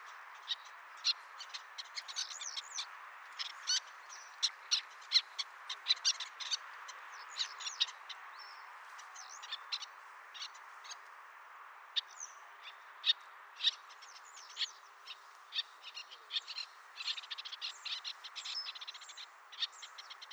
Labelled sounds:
Little Tern (Sternula albifrons)
- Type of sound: call
- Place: Arrondissement de Perpignan (near Salses-le-Château), Pyrénées-Orientales, Occitanie, France
- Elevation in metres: 0
- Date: 2022-05-12 09:00